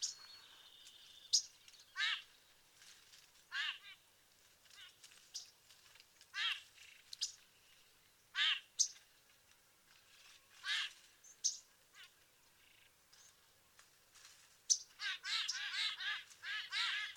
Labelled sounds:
Black-vented Oriole (Icterus wagleri)
- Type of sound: call